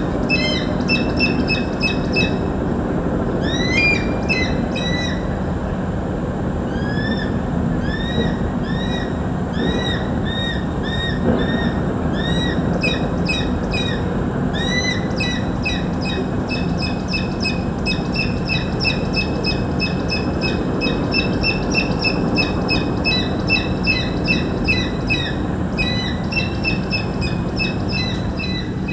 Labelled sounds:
Changeable Hawk-Eagle (Nisaetus cirrhatus)